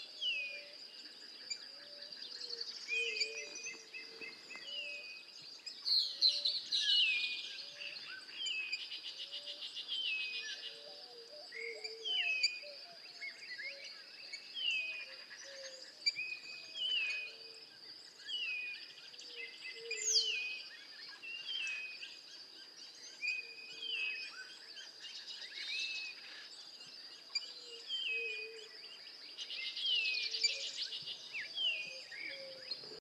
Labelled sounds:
Rufous-backed Thrush (Turdus rufopalliatus)